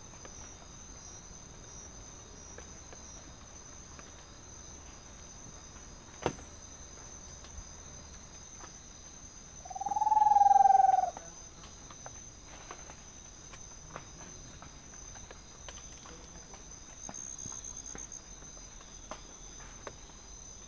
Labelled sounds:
Choco Screech Owl (Megascops centralis)